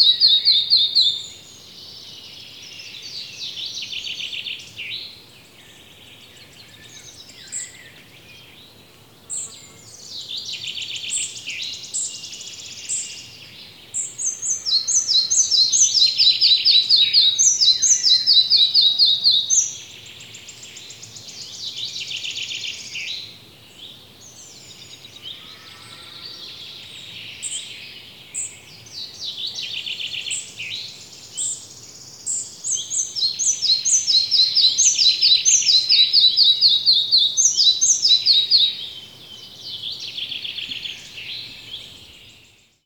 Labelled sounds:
Red-breasted Flycatcher (Ficedula parva)
- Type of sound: song